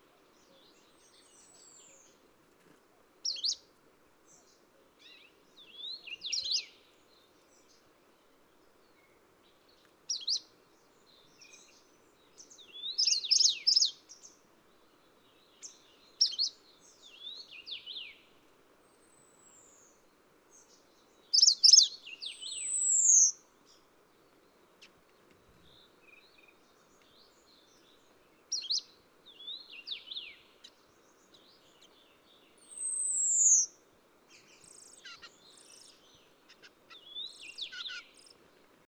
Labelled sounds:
Hume's Leaf Warbler (Phylloscopus humei)